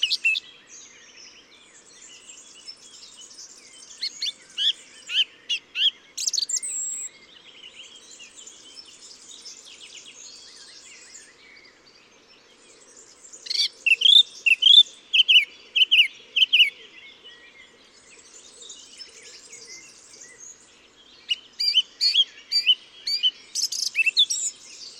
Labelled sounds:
Song Thrush (Turdus philomelos)
- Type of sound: song